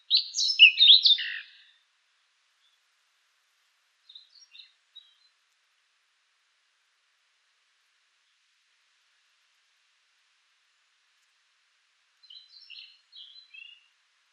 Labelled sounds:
Orange-billed Nightingale-Thrush (Catharus aurantiirostris)
- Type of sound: song